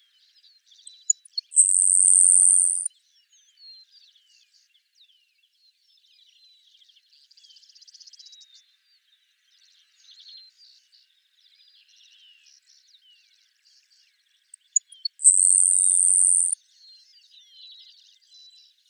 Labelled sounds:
Grasshopper Sparrow (Ammodramus savannarum)
- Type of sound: song
- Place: Tallgrass Prairie National Preserve, Chase County, Kansas, United States
- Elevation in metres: 380
- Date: 2023-05-24 07:17